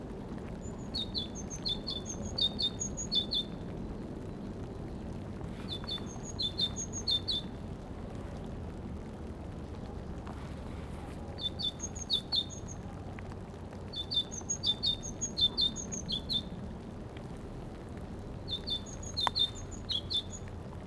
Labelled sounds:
Great Tit (Parus major)
- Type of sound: song
- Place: Mykolaiv, Mykolaivs'kyi district, L'vivs'ka oblast, Ukraine
- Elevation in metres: 280
- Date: 2023-02-19 09:30